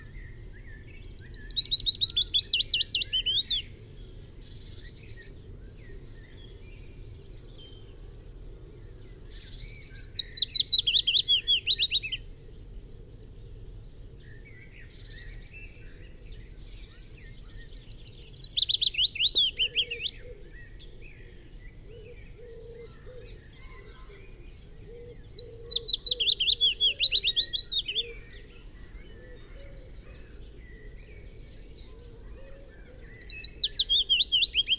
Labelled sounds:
Willow Warbler (Phylloscopus trochilus)
- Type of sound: song
- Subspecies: trochilus
- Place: Ryedale District (near West Lutton), North Yorkshire, England, United Kingdom
- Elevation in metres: 100
- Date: 2018-05-06 06:04